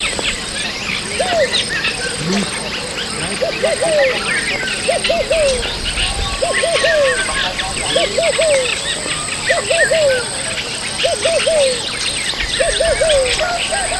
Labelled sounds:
Mourning Collared Dove (Streptopelia decipiens)
- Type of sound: song
- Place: Queen Elizabeth National Park, Uganda
- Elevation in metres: 1000
- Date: 2013-02-24 08:30
- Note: Near Kazinga Chanel bridge